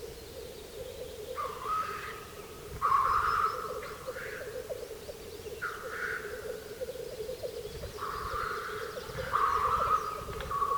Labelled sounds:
Black Grouse (Lyrurus tetrix)
- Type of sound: song